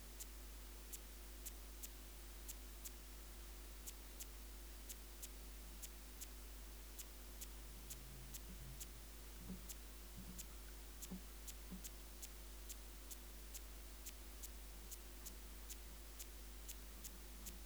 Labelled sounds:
Raymond's Bush-cricket (Yersinella raymondii)
- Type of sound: calling song